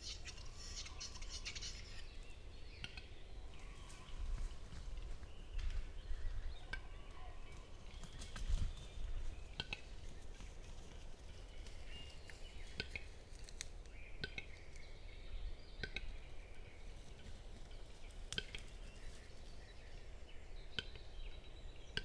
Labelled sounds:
Western Capercaillie (Tetrao urogallus)
- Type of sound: song